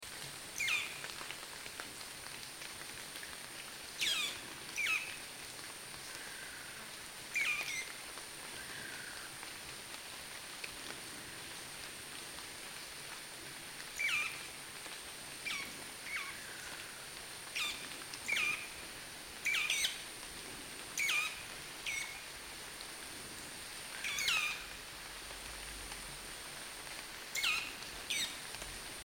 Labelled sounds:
Metallic Starling (Aplonis metallica)
- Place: Julatten, Mareeba Shire, Queensland, Australia
- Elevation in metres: 1000
- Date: 2021-04-08 13:00